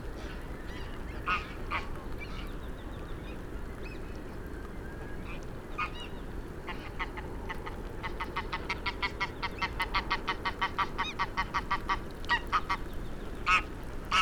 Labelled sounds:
Greylag Goose (Anser anser)